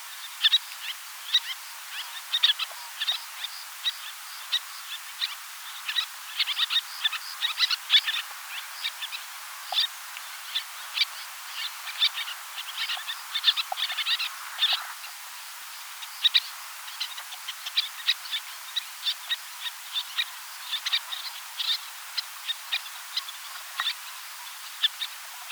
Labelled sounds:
Little Tern (Sternula albifrons)